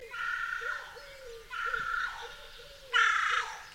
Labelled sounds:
Carrion Crow (Corvus corone)
- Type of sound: call
- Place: F44 - LA-CHAPELLE-SUR-ERDRE, center, France
- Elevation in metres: 30
- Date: 2017-06-05 06:30
- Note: wildtronics mono amplified DR05 AUDACITY AMPLIFIED y aufilter